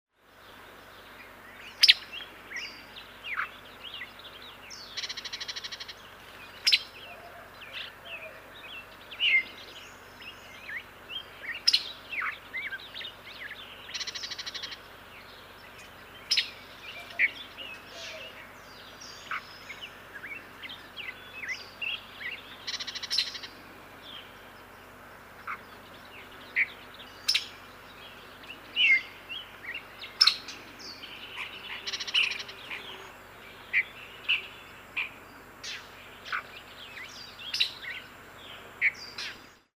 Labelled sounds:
Summer Tanager (Piranga rubra)
- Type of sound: call
- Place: Rio Grande Village, Big Bend National Park, Brewster Co., Texas, United States
- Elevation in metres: 550
- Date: 2011-06-21 08:10